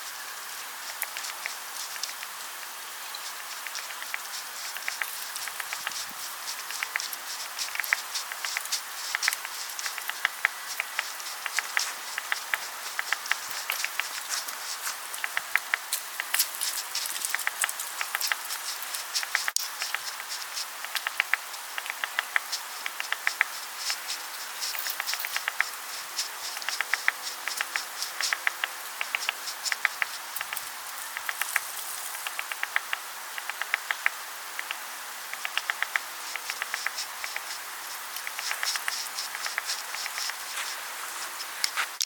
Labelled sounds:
Yellow-bellied Sapsucker (Sphyrapicus varius)
- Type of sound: tapping
- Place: Loveland, Larimer County, Colorado, United States
- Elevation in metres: 1500
- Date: 2016-01-09 15:15